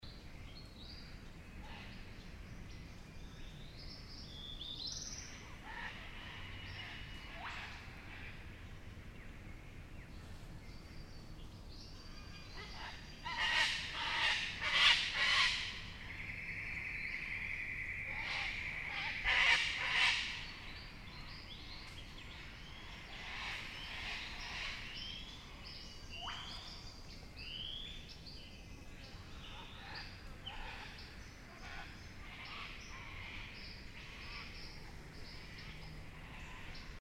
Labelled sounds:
Sulphur-crested Cockatoo (Cacatua galerita)
- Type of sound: call
- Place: Wongabel, Tablelands Regional, Queensland, Australia
- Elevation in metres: 800
- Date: 2010-10-06 10:00